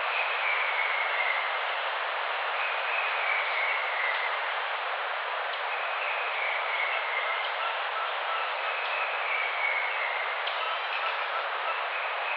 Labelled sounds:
Barred Long-tailed Cuckoo (Cercococcyx montanus)
- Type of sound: call